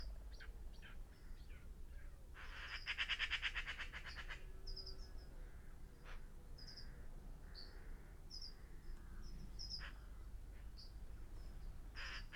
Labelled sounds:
Eurasian Magpie (Pica pica)
- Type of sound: call
- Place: Ryedale District (near West Lutton), North Yorkshire, England, United Kingdom
- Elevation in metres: 100
- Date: 2013-10-05 07:19